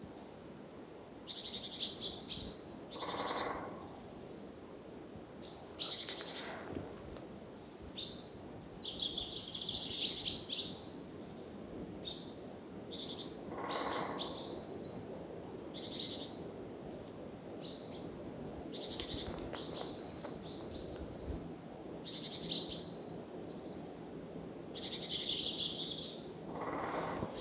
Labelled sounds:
Short-toed Treecreeper (Certhia brachydactyla)
- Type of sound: song
- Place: Ulvshale Skov, ;Stege, Vordingborg Municipality, Region Zealand, Denmark
- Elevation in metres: 3
- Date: 2023-02-21 10:20
- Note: High-Pass filter (250 Hz) using Audacity